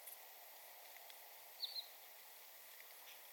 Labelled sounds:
Wood Sandpiper (Tringa glareola)
- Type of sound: nocturnal flight call
- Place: Saint-Pavace, Sarthe, Pays de la Loire, France
- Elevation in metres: 50
- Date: 2020-08-25 01:30